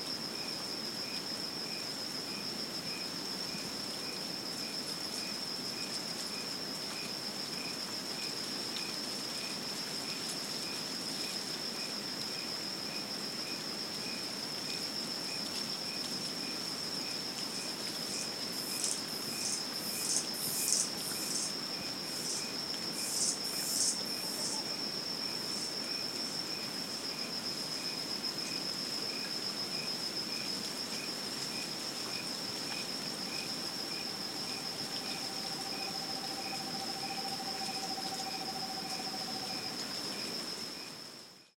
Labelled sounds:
Foothill Screech Owl (Megascops roraimae)
- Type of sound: song